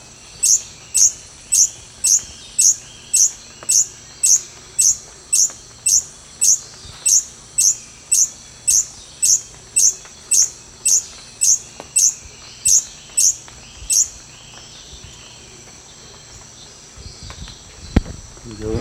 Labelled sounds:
Long-billed Hermit (Phaethornis longirostris)